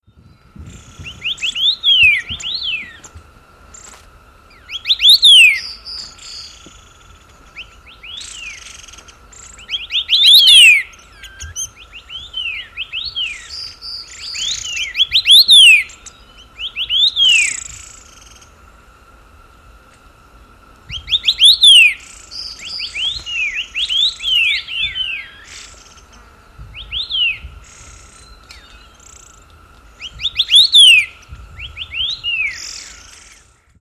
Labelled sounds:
White-eared Sibia (Heterophasia auricularis)
- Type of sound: song
- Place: Yushan National Park, Taiwan
- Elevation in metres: 2400
- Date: 2017-09-29 08:00